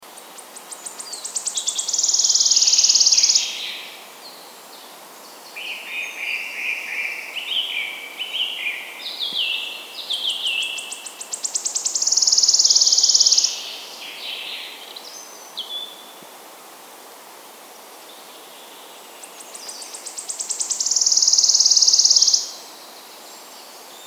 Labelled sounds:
Wood Warbler (Phylloscopus sibilatrix)
- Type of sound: song
- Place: Acres Down, New Forest, Hampshire, England, United Kingdom
- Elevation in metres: 60
- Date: 2016-06-16 15:25
- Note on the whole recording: This individual was doing a short display flight, with the introductory part of the song often made just prior to landing. The flights were short, between low perches in open pine forest (almost no understorey), and rather slow and fluttering. The bird moved between different perches every few song phrases